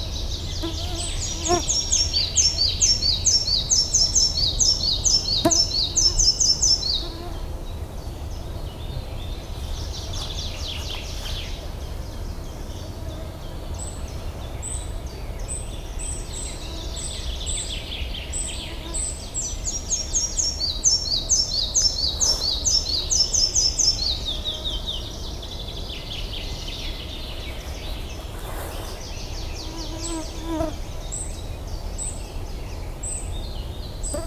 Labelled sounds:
Red-breasted Flycatcher (Ficedula parva)
- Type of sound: song